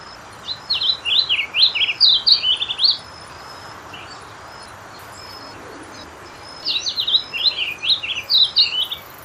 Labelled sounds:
Southern Yellowthroat (Geothlypis velata)
- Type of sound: song
- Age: adult
- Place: Setor Samambaia, mata seca, perto da UFG-Agronomia, Goiânia-Goiás, Brazil
- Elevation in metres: 750
- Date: 2020-04-08 7:48